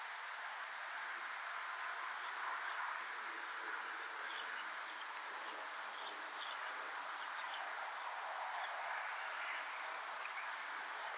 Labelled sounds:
Red-throated Pipit (Anthus cervinus)
- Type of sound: flight call
- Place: Hochfläche östlich Hochdorf an der Enz bei Ludwigsburg, Baden-Württemberg, Germany
- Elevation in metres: 340
- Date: 2014-10-06 11:00